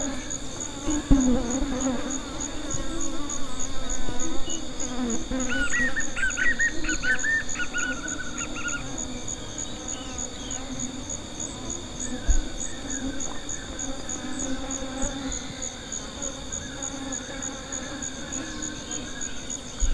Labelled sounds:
White-eared Puffbird (Nystalus chacuru)
- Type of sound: song
- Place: San Lorenzo de Pampa, Beni, BO, Bolivia
- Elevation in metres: 150
- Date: 2005-11-12 17:04